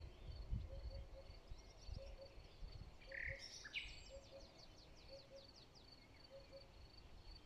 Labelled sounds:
Eurasian Hoopoe (Upupa epops)
- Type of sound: song
- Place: Gundinci, Općina Gundinci, Brodsko-posavska županija, Croatia
- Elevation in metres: 90
- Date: 2021-06-19 05:35